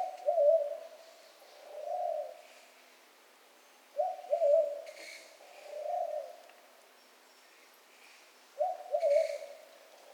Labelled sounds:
Plumbeous Pigeon (Patagioenas plumbea)